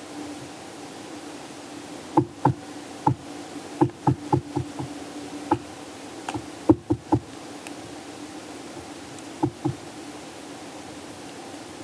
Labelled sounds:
Black Woodpecker (Dryocopus martius)
- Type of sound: drumming